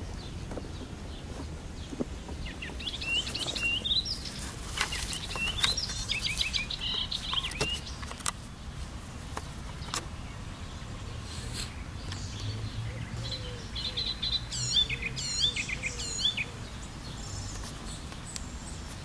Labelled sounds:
Icterine Warbler (Hippolais icterina)
- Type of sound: song
- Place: Zduńska Wola County, Łódź Voivodeship, Poland
- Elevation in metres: 180
- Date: 2014-05-09 08:30